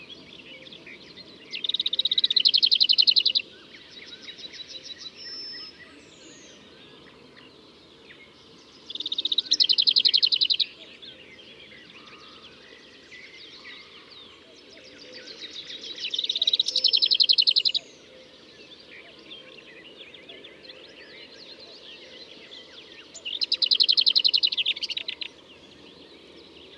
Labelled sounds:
Lesser Whitethroat (Curruca curruca)
- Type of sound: song
- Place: Penderi, Valles pagasts, Latvia
- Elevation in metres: 40
- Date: 2006-06-04 05:53